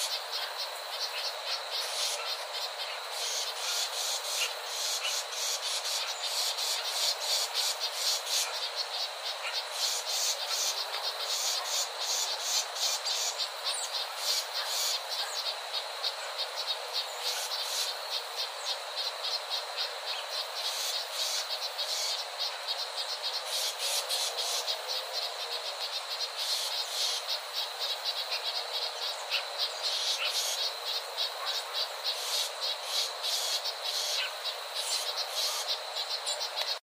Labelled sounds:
Red-breasted Nuthatch (Sitta canadensis)
- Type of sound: call